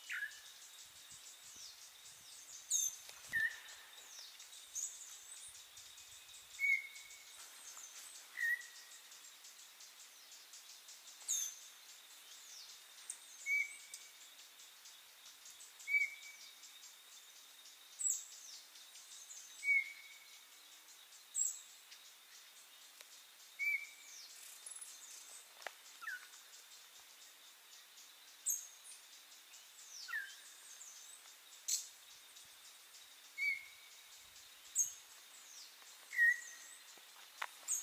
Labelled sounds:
La Selle Thrush (Turdus swalesi)
- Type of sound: song